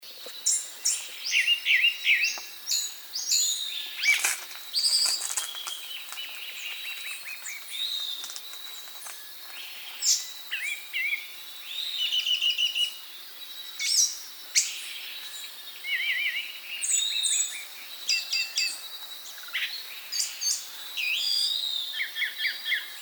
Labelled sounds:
Pale-breasted Thrush (Turdus leucomelas)
- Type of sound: song
- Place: Morro de Calzada, San Martin, Peru
- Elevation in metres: 900
- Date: 2015-07-24 06:30